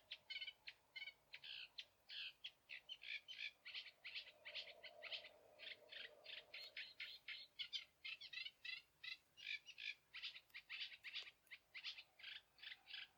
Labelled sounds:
Eurasian Reed Warbler (Acrocephalus scirpaceus)
- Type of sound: song